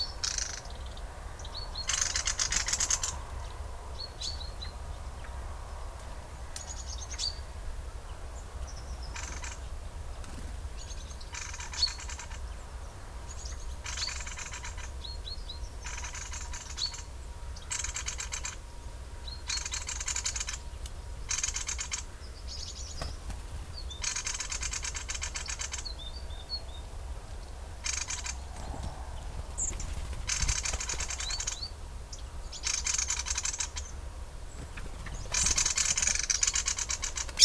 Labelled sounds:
Mistle Thrush (Turdus viscivorus)
- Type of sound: call
- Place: Ryedale District (near Helperthorpe), North Yorkshire, England, United Kingdom
- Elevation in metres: 80
- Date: 2014-10-29 06:58
- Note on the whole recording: Mistle thrush call ... not filtered ... open lavalier mics fastened to bush ... birds protecting 'their tree' against all comers